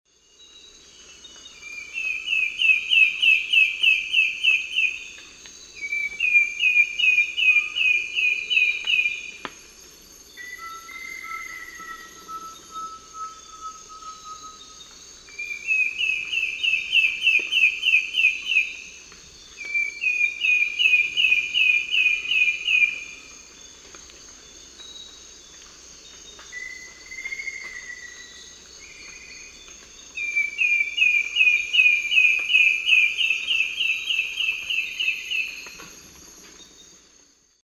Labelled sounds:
Sooty Antbird (Percnostola fortis)
- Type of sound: duet
- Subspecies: fortis
- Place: Sucumbíos: 'Sacha Lodge', n bank Río Napo, Ecuador
- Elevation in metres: 220